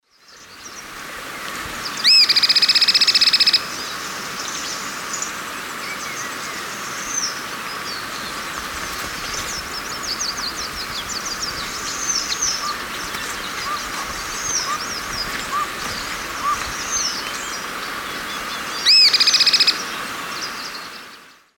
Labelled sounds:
Cliff Flycatcher (Hirundinea ferruginea)
- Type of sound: song
- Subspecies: sclateri
- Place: Napo: km 11.6 Narupa-Loreto road, Ecuador
- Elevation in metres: 1350